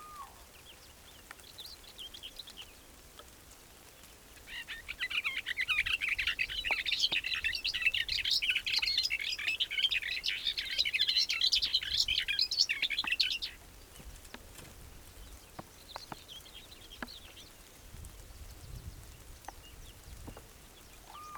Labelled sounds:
Booted Warbler (Iduna caligata)
- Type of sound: song